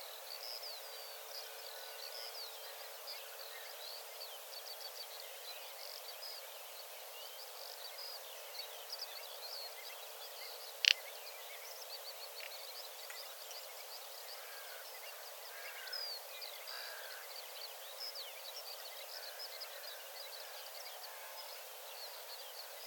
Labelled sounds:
Little Bustard (Tetrax tetrax)
- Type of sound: song